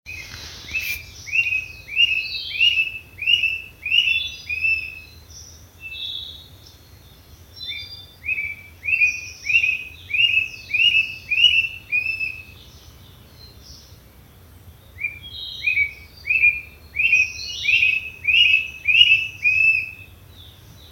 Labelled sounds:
Bright-rumped Attila (Attila spadiceus)
- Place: Cali, Valle del Cauca, Colombia
- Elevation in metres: 2000
- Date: 2023-04-07 04:00
- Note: the recording was edited. Attila spadiceus maybe